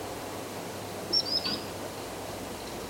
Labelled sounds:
Common Sandpiper (Actitis hypoleucos)
- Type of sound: call, flight call, nocturnal flight call
- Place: Great Britain (near Meppershall), Central Bedfordshire, England, United Kingdom
- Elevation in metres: 70
- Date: 2020-05-12 22:00
- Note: Recorder runs all night. No modification to recording but 300Hz low-cut filter set on recorder